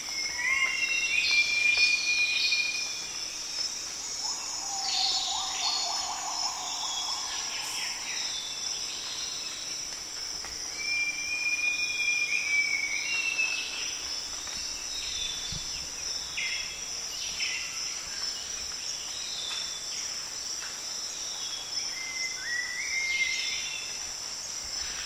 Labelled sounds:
Moustached Babbler (Malacopteron magnirostre)
- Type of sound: song
- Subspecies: cinereocapilla
- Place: Tabin Wildlife Preserve, Lahad Datu, Sabah, Malaysia
- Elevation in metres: 280
- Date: 2013-08-24 10:00